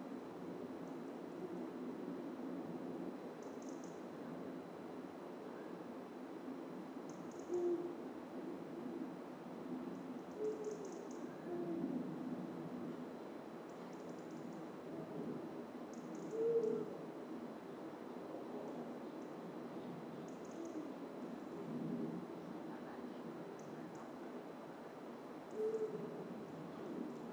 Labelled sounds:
Eurasian Eagle-Owl (Bubo bubo)